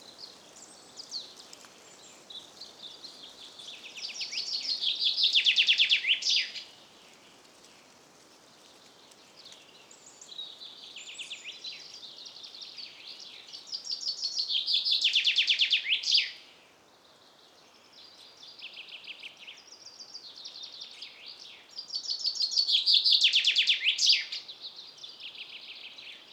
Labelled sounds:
Common Chaffinch (Fringilla coelebs)